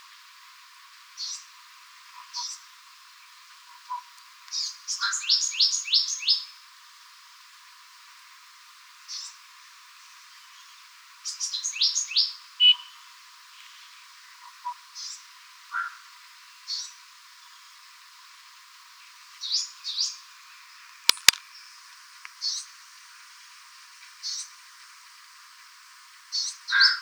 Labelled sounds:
Purple Sunbird (Cinnyris asiaticus)